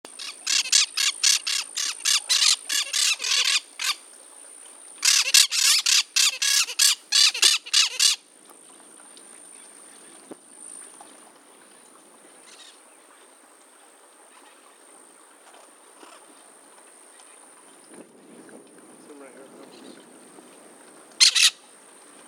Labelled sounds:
Brown-throated Parakeet (Eupsittula pertinax)
- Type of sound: call
- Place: La Escalera, Sierra de Lema, Bolívar, Venezuela
- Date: 2006-12-31 10:00